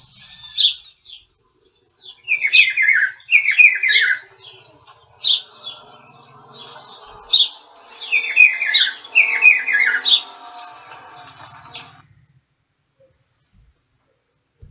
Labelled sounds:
Rufous-browed Peppershrike (Cyclarhis gujanensis)
- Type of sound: song